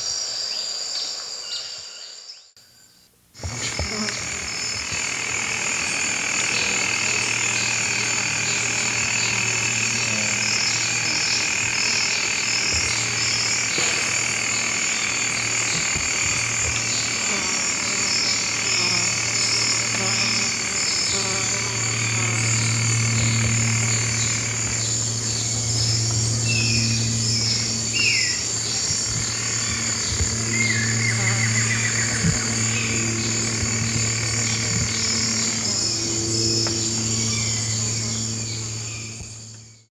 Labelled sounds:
Cinnamon-rumped Foliage-gleaner (Philydor pyrrhodes)